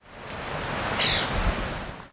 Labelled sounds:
White-plumed Antbird (Pithys albifrons)
- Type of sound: call
- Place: Rio Grande forest reserve, Bolívar, Venezuela
- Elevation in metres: 160
- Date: 2015-02-08 06:00